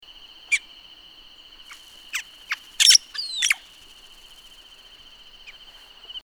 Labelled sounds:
Red-bellied Grackle (Hypopyrrhus pyrohypogaster)
- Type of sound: call?
- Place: RNA Arrierito Antioqueño, Anorí, Antioquia, Colombia
- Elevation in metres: 1650
- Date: 2011-06-18 06:10
- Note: natural vocalization; call in flight from one of a pair